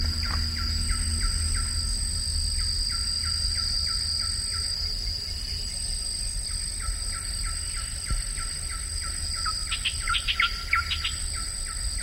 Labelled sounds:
Bold-striped Tit-Babbler (Mixornis bornensis)
- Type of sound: song
- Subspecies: javanicus
- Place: Yanlapa, Tenjo, Bogor, Jawa Barat, Indonesia
- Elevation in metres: 90
- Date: 1986-04-30 08:57